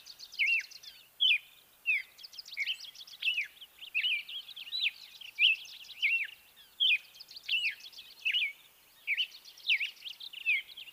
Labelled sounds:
Hepatic Tanager (Piranga hepatica)
- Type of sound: song